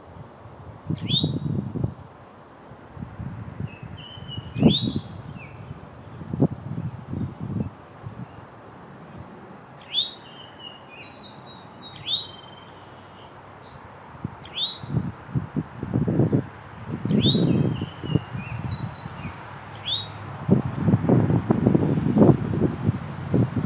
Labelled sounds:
Eastern Towhee (Pipilo erythrophthalmus)